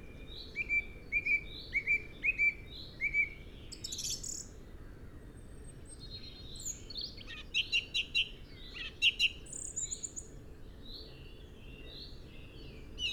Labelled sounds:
Song Thrush (Turdus philomelos)
- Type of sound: song